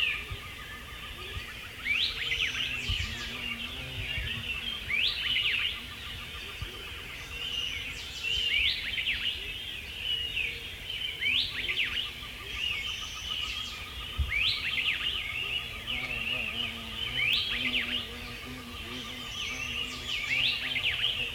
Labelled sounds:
Streaked Flycatcher (Myiodynastes maculatus)
- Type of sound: dawn song